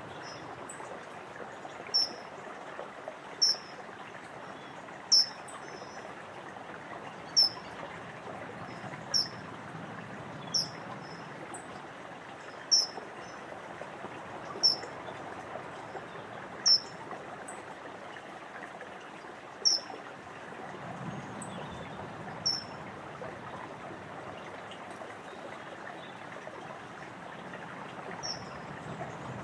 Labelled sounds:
Dunnock (Prunella modularis)
- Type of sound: call